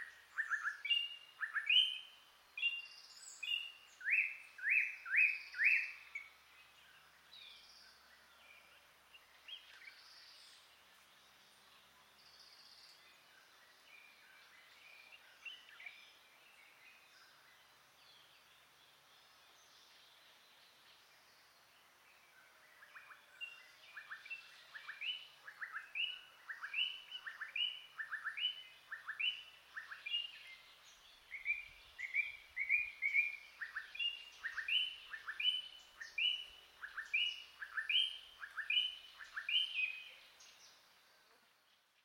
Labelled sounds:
Rüppell's Robin-Chat (Cossypha semirufa)
- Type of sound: song